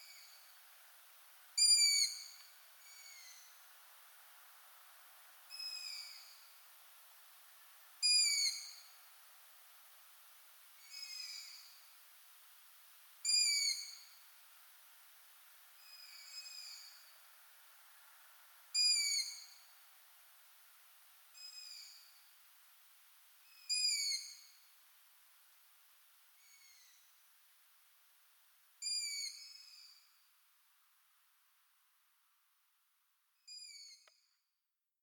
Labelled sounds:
Long-eared Owl (Asio otus)
- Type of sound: begging call